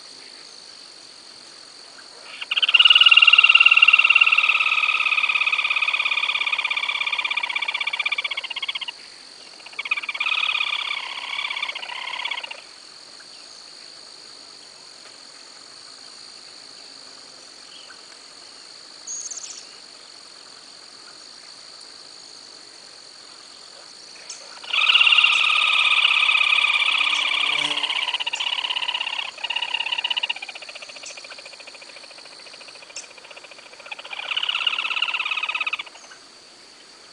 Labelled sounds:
Red-and-white Crake (Laterallus leucopyrrhus)
- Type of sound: song